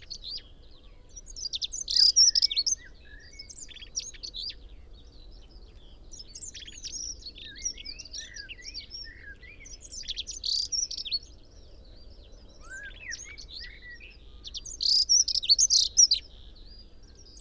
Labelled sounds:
Dunnock (Prunella modularis)
- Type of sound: song